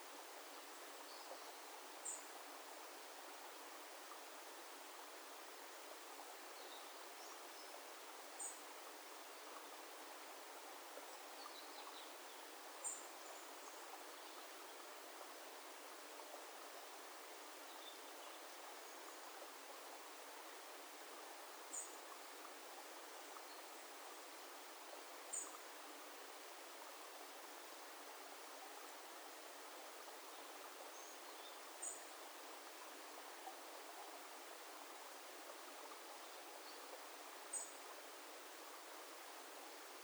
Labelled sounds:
European Robin (Erithacus rubecula)
- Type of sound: call